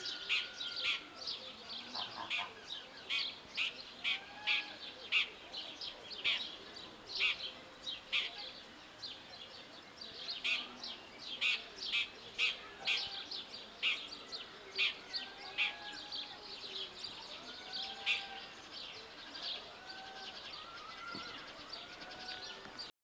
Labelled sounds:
Red-backed Shrike (Lanius collurio)
- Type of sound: call